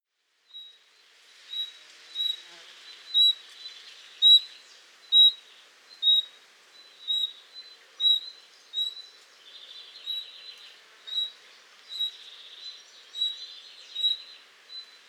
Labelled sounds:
Common Nightingale (Luscinia megarhynchos)
- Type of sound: alarm call
- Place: Jászkisér, Jászberény District, Jász-Nagykun-Szolnok, Hungary
- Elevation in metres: 90
- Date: 2021-07-11 11:51